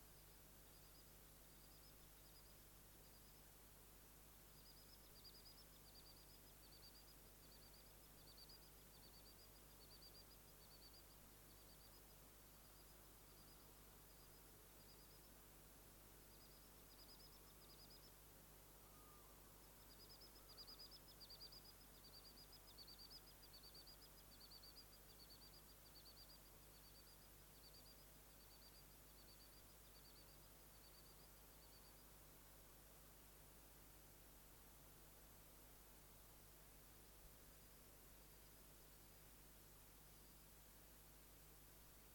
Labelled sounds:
Common Sandpiper (Actitis hypoleucos)